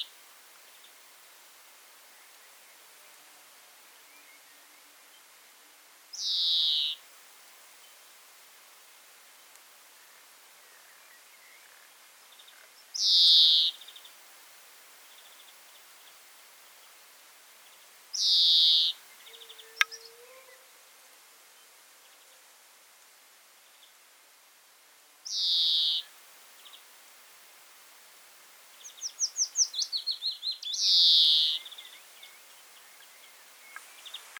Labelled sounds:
European Greenfinch (Chloris chloris)
- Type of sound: song